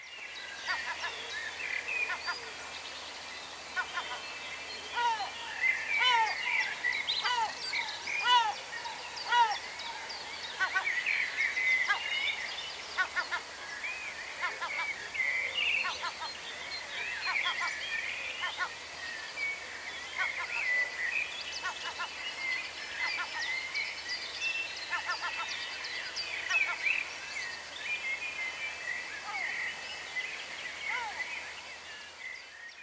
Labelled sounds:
Yellow-legged Gull (Larus michahellis)
- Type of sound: call
- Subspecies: michahellis
- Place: La Touvière, Avully, Genève, Switzerland
- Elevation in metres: 360
- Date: 2014-04-22 16:30